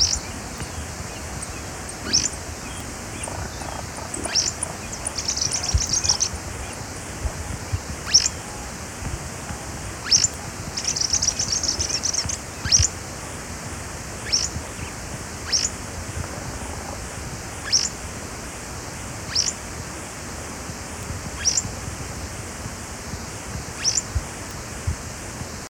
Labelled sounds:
Tufted Tit-Tyrant (Anairetes parulus)
- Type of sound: dawn song